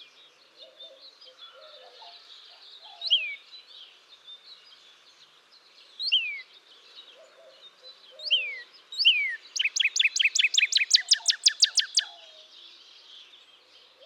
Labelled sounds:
Northern Cardinal (Cardinalis cardinalis)
- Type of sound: song